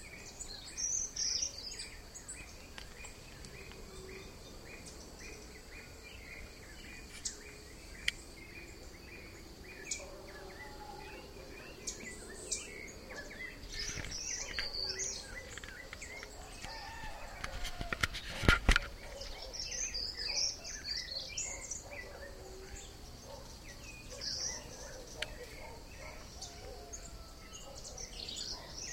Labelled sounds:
Black-throated Green Warbler (Setophaga virens)
- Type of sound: song